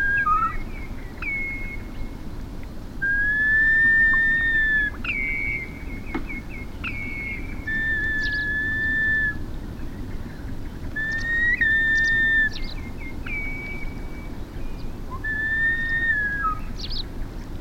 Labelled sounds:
Eurasian Curlew (Numenius arquata)